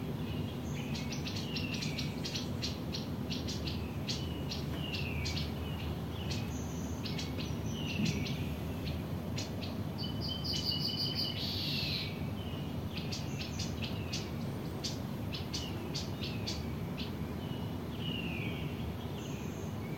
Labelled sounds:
Song Sparrow (Melospiza melodia)
- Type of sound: song